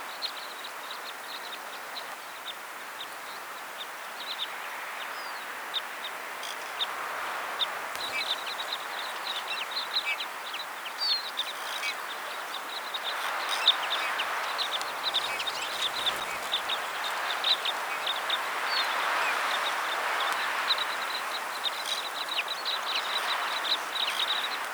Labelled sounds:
Red Crossbill (Loxia curvirostra)
- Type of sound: flight call